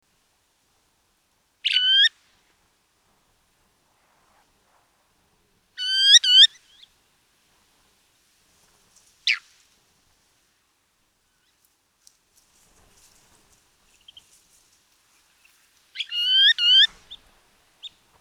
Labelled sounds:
Stilt Sandpiper (Calidris himantopus)
- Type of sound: call
- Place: Dalton Highway, Mile 405 Pipeline Access Road, North Slope Borough, Alaska, United States
- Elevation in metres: 30
- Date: 2014-07-02 18:40
- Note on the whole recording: two different alarm calls from one of a pair of birds on the ground in very wet tundra. Given their behavior I suspect I was near their young